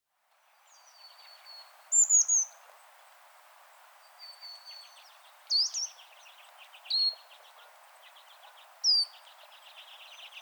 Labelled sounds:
Coal Tit (Periparus ater)
- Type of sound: call
- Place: Gmina Lipowiec Kościelny, Mława County, Masovian Voivodeship, Poland
- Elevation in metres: 160
- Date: 2014-02-08 13:00
- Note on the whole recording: Feeding bird. Habitat: coniferous forest - larch and pine